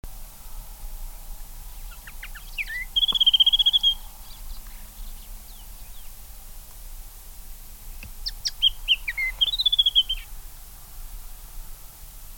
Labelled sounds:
Chestnut-vented Warbler (Curruca subcoerulea)
- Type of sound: song
- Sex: male
- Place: near Kalahari Anib Lodge, Namibia
- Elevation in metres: 1200
- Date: 2013-10-26 17:00
- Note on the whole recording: Slight filtering because of car traffic in bg. General area arid semi-desert with scattered acacia shrub. Amplitude boost by 6dB